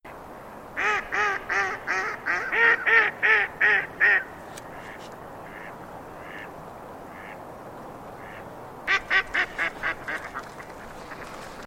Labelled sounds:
Mallard (Anas platyrhynchos)
- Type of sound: call
- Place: Turners Falls Canal, Massachusetts, United States
- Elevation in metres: 512